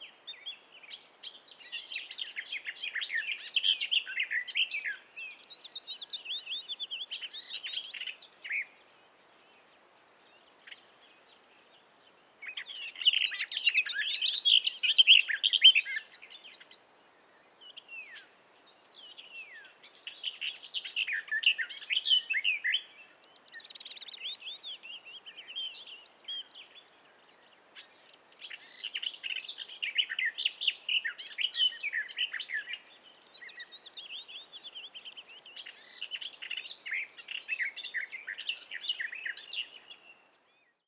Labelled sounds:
Garden Warbler (Sylvia borin)